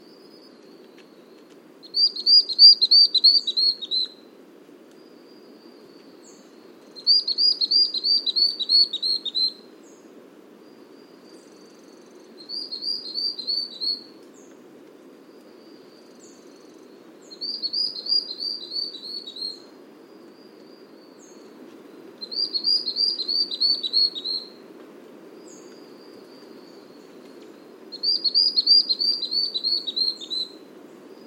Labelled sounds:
White-bibbed Antbird (Myrmoderus loricatus)
- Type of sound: song
- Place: Boa Nova wet forest, Bahia, Brazil
- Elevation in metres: 800
- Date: 2017-03-17 13:30